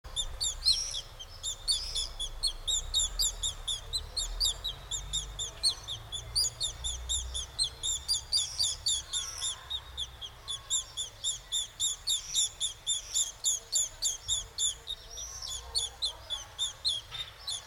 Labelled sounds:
Common Swift (Apus apus)
- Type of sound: call
- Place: almonaster la real, huelva, andalucía, Spain
- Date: 2017-05-02
- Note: Extraño tipo de llamada en un vencejo que parecía estar estacionado. Grabado en un pequeño pueblo de la sierra entre bosques